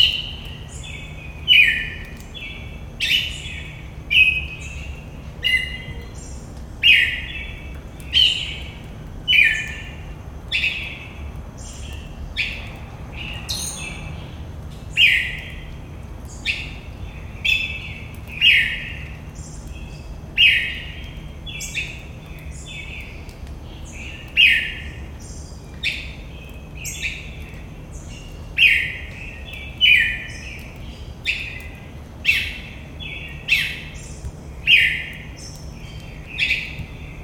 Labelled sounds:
Red-legged Thrush (Turdus plumbeus)
- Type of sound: song